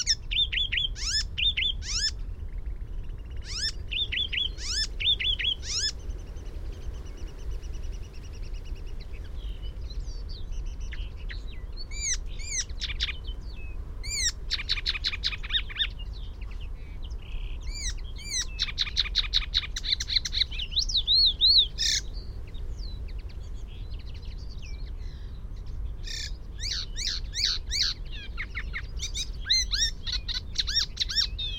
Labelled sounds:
Icterine Warbler (Hippolais icterina)
- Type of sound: song